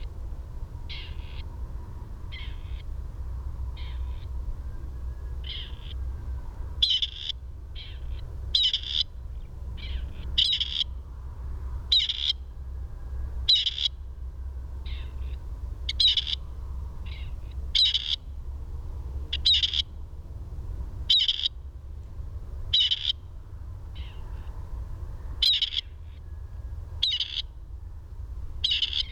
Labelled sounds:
Grey Partridge (Perdix perdix)
- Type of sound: call